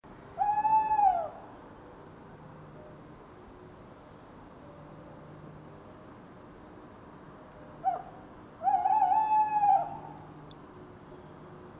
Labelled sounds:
Tawny Owl (Strix aluco)
- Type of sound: song
- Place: D, NW, LEV, Opladen. Imbacher Weg, Garten und Gartenbrachen, Germany
- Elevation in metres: 80
- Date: 2022-01-01 07:03